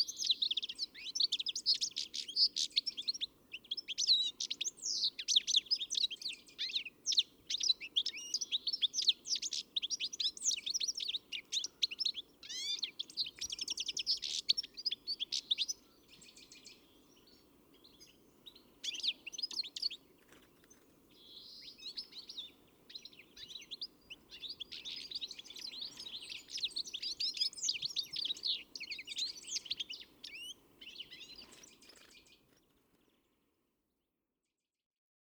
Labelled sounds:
European Goldfinch (Carduelis carduelis)
- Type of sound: song